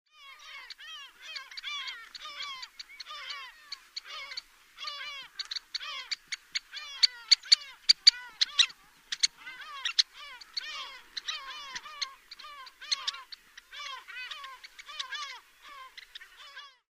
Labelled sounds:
Red-necked Phalarope (Phalaropus lobatus)
- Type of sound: call
- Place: Maishukur, Kazakhstan
- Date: 2023-05-28 07:00